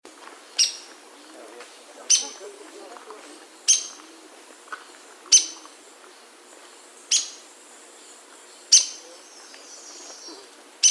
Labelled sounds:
Hairy Woodpecker (Leuconotopicus villosus)
- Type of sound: call
- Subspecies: extimus
- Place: Tapanti Wildlife Refuge, Costa Rica
- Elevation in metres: 1100
- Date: 2001-03-21 10:55
- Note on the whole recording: Response to playback. Male on mic, probably female off-mic